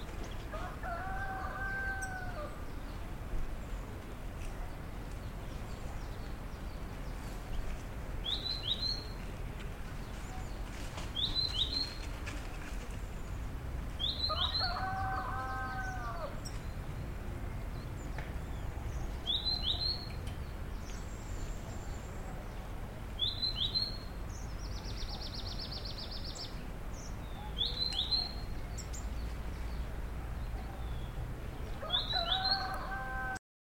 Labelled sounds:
Grey-headed Canary-flycatcher (Culicicapa ceylonensis)
- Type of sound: call